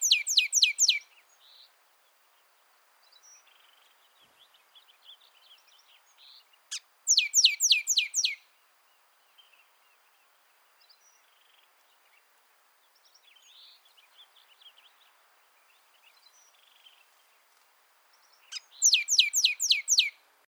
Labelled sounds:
Canyon Towhee (Melozone fusca)
- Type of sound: song